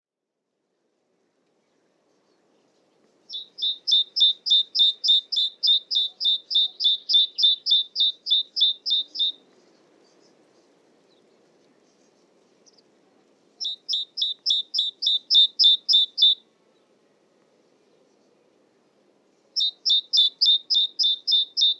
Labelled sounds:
Great Tit (Parus major)
- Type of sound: song
- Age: adult
- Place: Daviaud, les Banches, France
- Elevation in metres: 0
- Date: 2023-04-24 11:11